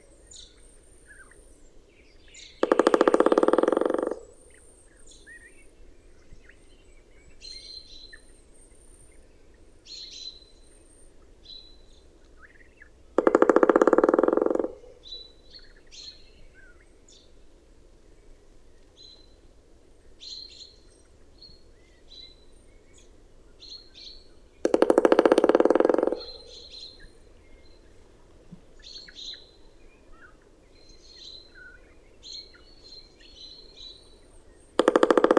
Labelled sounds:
White-backed Woodpecker (Dendrocopos leucotos)
- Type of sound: drumming